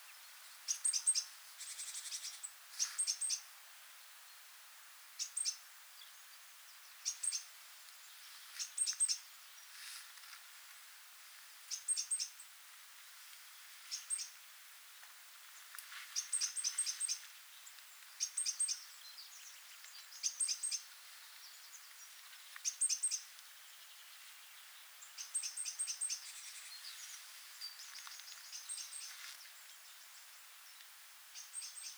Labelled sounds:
Great Tit (Parus major)
- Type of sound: call